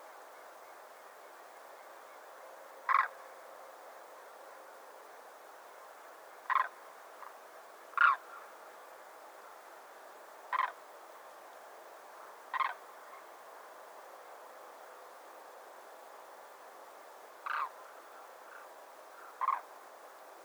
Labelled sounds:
Demoiselle Crane (Grus virgo)
- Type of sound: nocturnal flight call